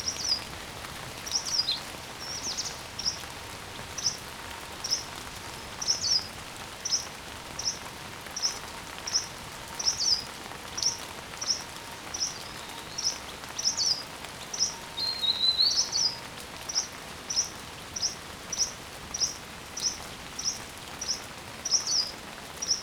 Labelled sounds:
Davison's Leaf Warbler (Phylloscopus intensior)
- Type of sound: call